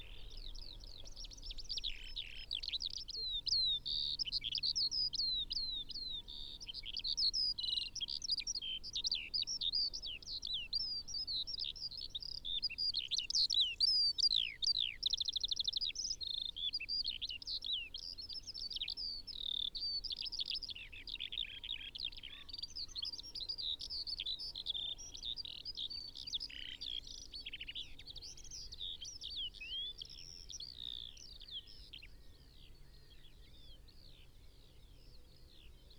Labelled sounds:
Eurasian Skylark (Alauda arvensis)
- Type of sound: song
- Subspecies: arvensis
- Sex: male
- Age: adult
- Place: Ryedale District (near West Lutton), North Yorkshire, England, United Kingdom
- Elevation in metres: 120
- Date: 2023-06-28 07:09